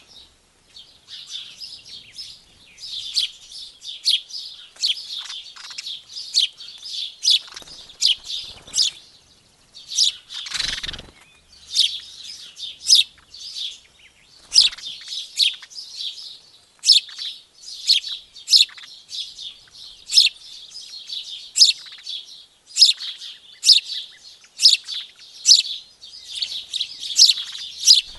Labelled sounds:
House Sparrow (Passer domesticus)